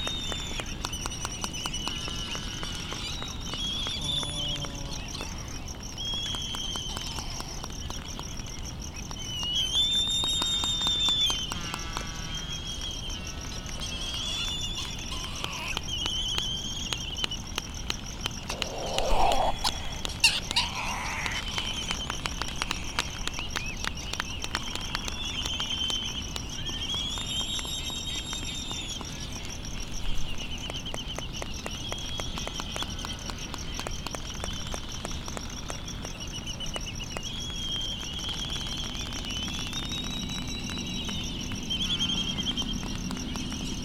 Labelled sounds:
Laysan Albatross (Phoebastria immutabilis)